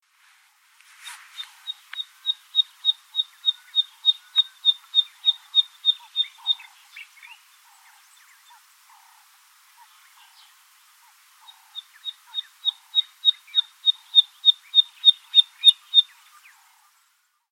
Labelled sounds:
Neddicky (Cisticola fulvicapilla)
- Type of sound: song
- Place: Shaw Park, Bathurst District, Eastern Cape, South Africa
- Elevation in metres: 70
- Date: 2016-11-08 10:48